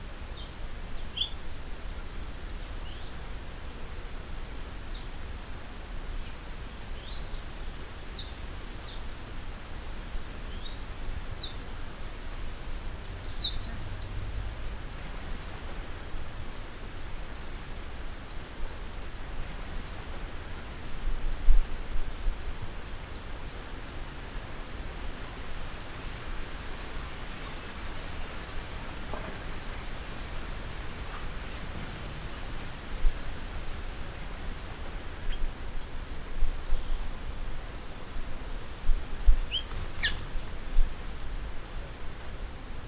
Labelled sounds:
Sapphire-throated Hummingbird (Chrysuronia coeruleogularis)
- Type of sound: song
- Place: Sansón Abajo, Darién, Panama
- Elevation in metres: 40
- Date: 2018-01-30 16:57